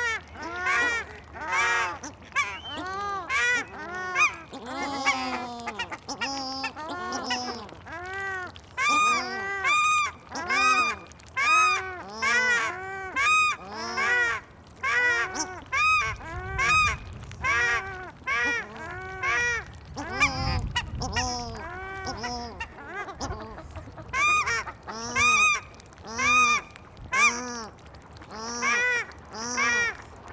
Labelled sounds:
Paradise Shelduck (Tadorna variegata)
- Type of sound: call